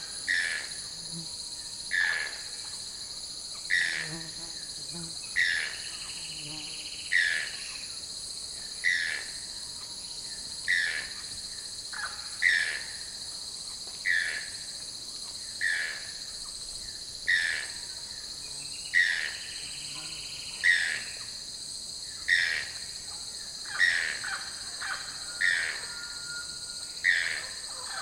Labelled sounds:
Channel-billed Toucan (Ramphastos vitellinus)
- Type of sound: song